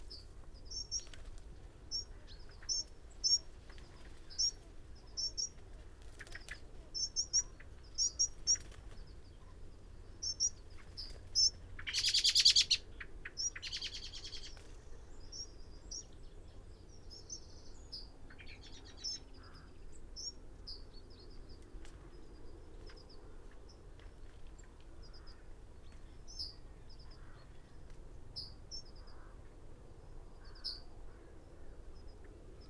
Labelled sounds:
Dunnock (Prunella modularis)
- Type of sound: call
- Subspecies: modularis
- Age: adult
- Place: Ryedale District, (near West Lutton), North Yorkshire, England, United Kingdom
- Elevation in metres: 100
- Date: 2020-10-27 08:04